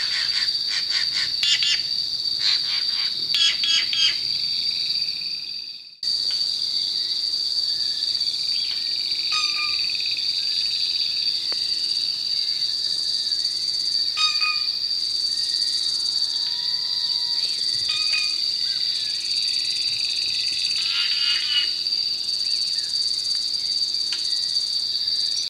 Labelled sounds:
Inca Jay (Cyanocorax yncas)
- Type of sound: call